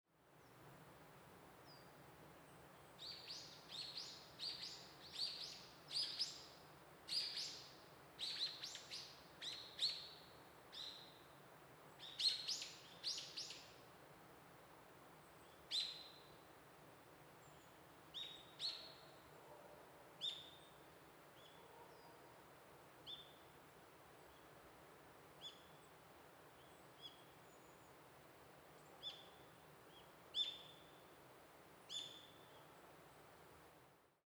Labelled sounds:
Brown-eared Bulbul (Hypsipetes amaurotis)
- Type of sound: call
- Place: Yoshino, Yoshino District, Nara-ken, Japan
- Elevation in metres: 650
- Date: 2017-11-30 07:30
- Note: Very quiet forest in the morning, bird seemed bothered by our presence. Forest path among very high pine tree (yoshino cedar...)